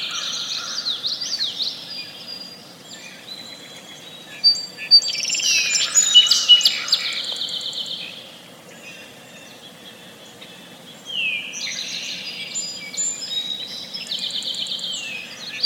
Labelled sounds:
Eastern Towhee (Pipilo erythrophthalmus)
- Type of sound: song